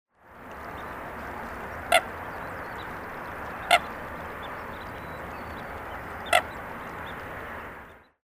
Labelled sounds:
American Coot (Fulica americana)
- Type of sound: call
- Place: J Street Marina, Chula Vista, San Diego Co, California, United States
- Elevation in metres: 0
- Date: 2018-10-29 07:18